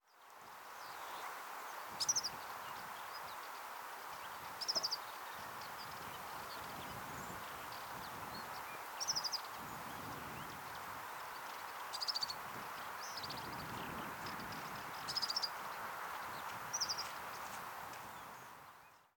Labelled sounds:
European Serin (Serinus serinus)
- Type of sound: call
- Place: Málaga (Desembocadura del Guadalhorce), Spain
- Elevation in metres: 0
- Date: 2023-02-18 14:00
- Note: Calls from bird in cover